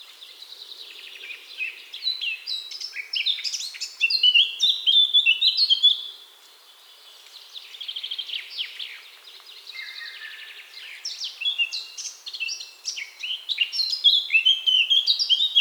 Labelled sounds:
Eurasian Blackcap (Sylvia atricapilla)
- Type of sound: song